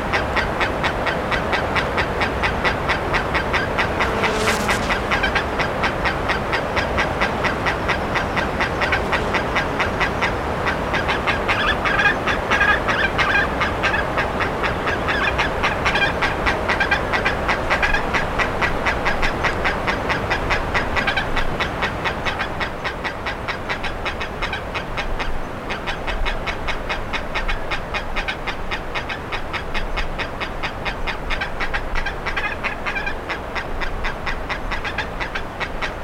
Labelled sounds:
Andean Guan (Penelope montagnii)
- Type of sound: call